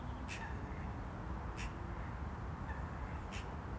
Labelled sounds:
Eurasian Magpie (Pica pica)
- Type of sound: call
- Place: Great Britain (near Poynton), Cheshire East, England, United Kingdom
- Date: 2023-12-26 10:30